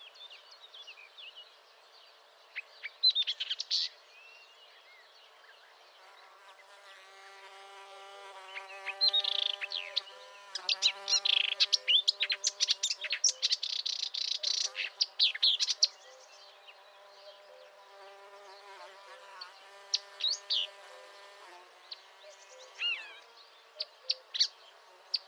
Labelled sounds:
Marsh Warbler (Acrocephalus palustris)
- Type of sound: song